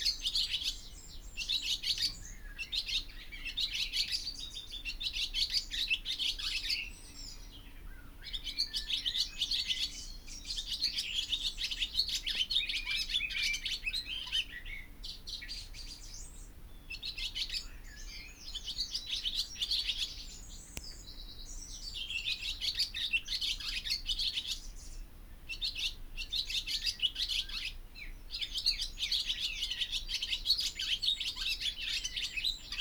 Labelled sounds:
Barn Swallow (Hirundo rustica)
- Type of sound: song